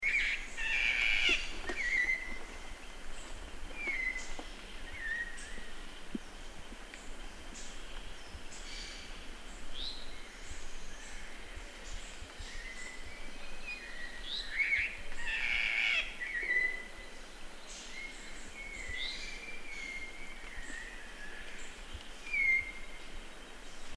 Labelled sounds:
Blue-bellied Parrot (Triclaria malachitacea)
- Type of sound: call, song
- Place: Guapiara, São Paulo, Brazil
- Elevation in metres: 850
- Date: 2018-05-23 07:00